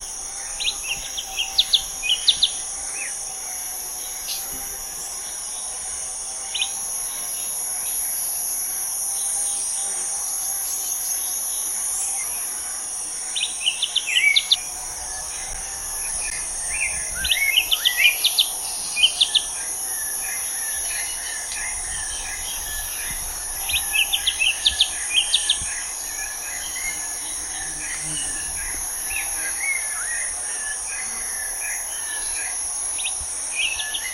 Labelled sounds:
Lesser Green Leafbird (Chloropsis cyanopogon)
- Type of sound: song
- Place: Taman Negara, Sungai Relau, Merapoh, Pahang, Malaysia
- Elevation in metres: 180
- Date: 2014-06-27 09:30